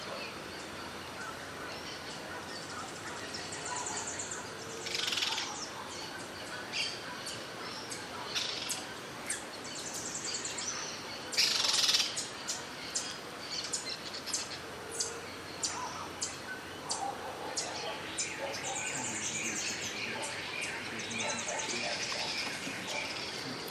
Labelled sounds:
Hooded Tanager (Nemosia pileata)
- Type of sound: song
- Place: Margem do Rio Meia Ponte, Goiânia, Goiás, Brazil
- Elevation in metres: 700
- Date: 2023-08-17 7:14